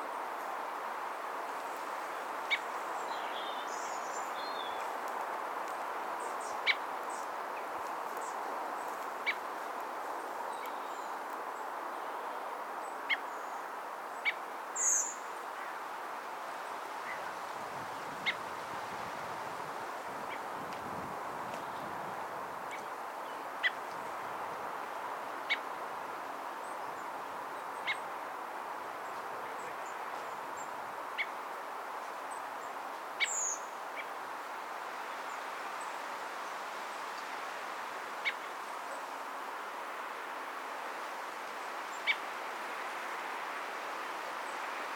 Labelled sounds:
Redwing (Turdus iliacus)
- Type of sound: call